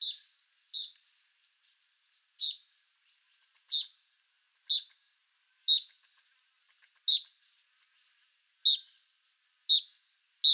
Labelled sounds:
Canyon Wren (Catherpes mexicanus)
- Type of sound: call